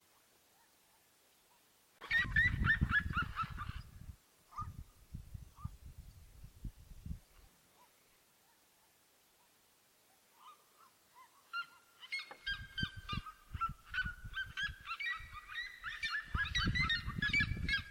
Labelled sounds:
Red-legged Seriema (Cariama cristata)
- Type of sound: call, song
- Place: Uruoca, Uruoca, Ceará, Brazil
- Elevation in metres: 100
- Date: 2015-12-05 07:55